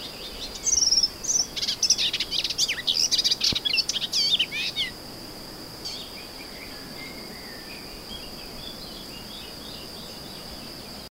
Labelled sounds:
Melodious Warbler (Hippolais polyglotta)
- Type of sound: song